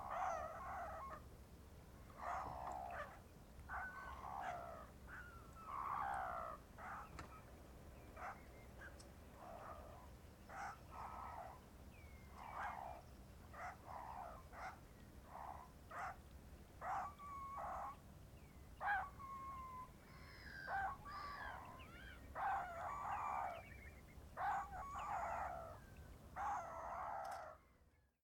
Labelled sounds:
Black-headed Gull (Chroicocephalus ridibundus)
- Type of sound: call